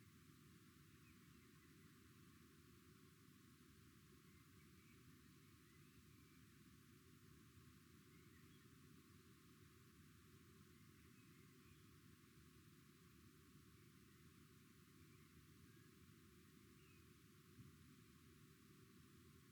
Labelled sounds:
Common Blackbird (Turdus merula)
- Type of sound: dawn song